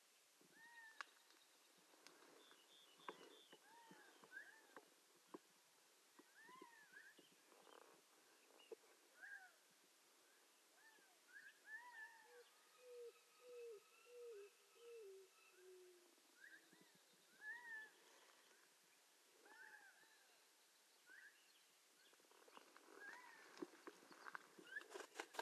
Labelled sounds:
Ash-throated Flycatcher (Myiarchus cinerascens)